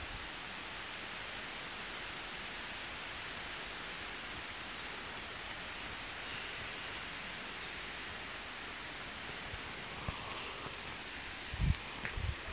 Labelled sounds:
River Warbler (Locustella fluviatilis)
- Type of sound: song